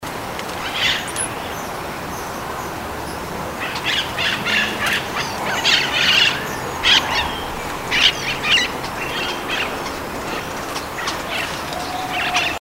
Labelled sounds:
Finsch's Parakeet (Psittacara finschi)
- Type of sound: call
- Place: Hotel Bougainvillea, San Jose, Costa Rica
- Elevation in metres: 1500
- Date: 2012-06-28
- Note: Several birds in flight behind the hotel